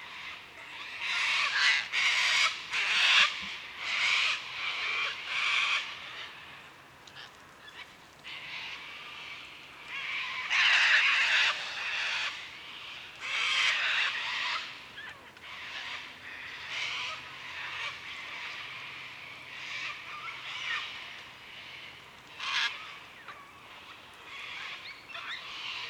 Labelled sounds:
Sulphur-crested Cockatoo (Cacatua galerita)